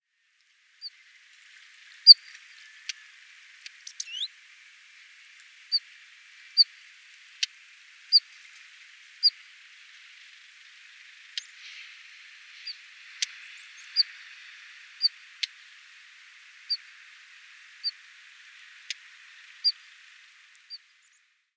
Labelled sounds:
Northern Wheatear (Oenanthe oenanthe)
- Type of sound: alarm call, call
- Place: Træna, Nordland, Norway
- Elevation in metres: 0
- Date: 2015-05-20 10:00